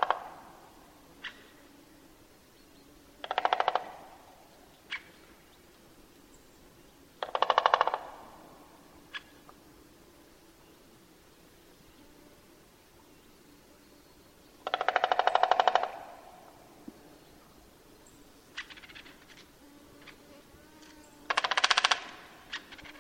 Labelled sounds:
Eurasian Three-toed Woodpecker (Picoides tridactylus)